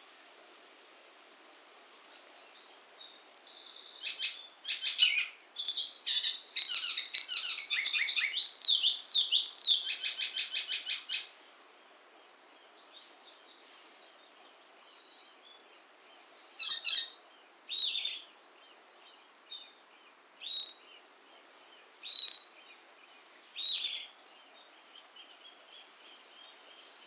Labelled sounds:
Icterine Warbler (Hippolais icterina)